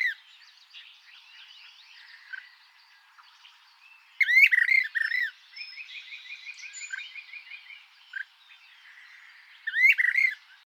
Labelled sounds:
Brown-crested Flycatcher (Myiarchus tyrannulus)